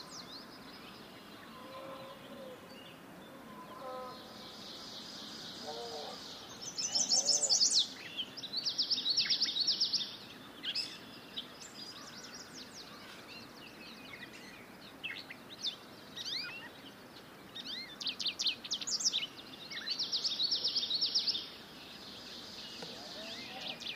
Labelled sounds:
Chestnut-sided Warbler (Setophaga pensylvanica)
- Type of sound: song